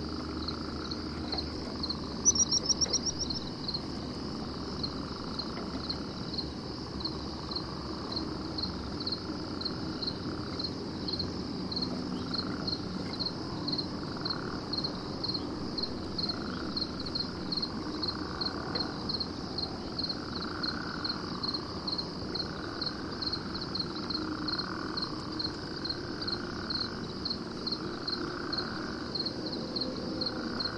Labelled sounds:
Lichtenstein's Sandgrouse (Pterocles lichtensteinii)